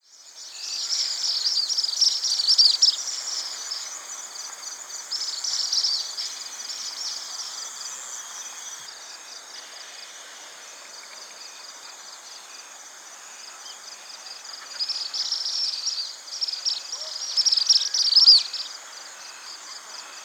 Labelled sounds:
Asian Palm Swift (Cypsiurus balasiensis)
- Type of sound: call
- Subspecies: infumatus
- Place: Kaeng Kon Kham, Amphoe Wiang Kaen, Chang Wat Chiang Rai, Thailand
- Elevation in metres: 340
- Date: 2022-12-07 17:51
- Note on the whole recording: Very poor light so identification was made based on sound. Eight individuals flying within several metres of the microphone